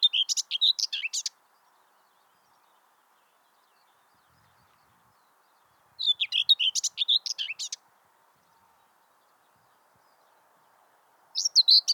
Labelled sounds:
Common Whitethroat (Curruca communis)
- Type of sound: song